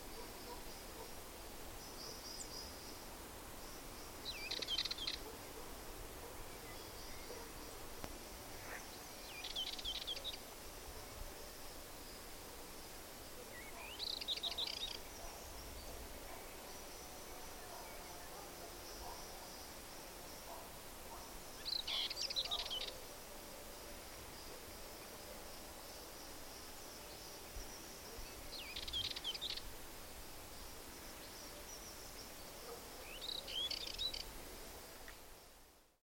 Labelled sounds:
Dartford Warbler (Curruca undata)